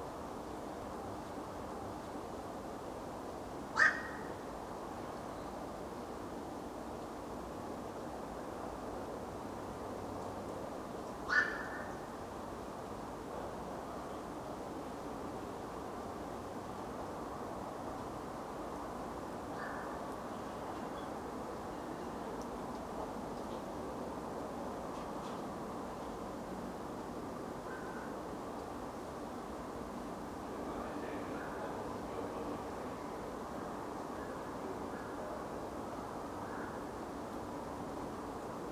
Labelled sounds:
Black-crowned Night Heron (Nycticorax nycticorax)
- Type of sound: flight call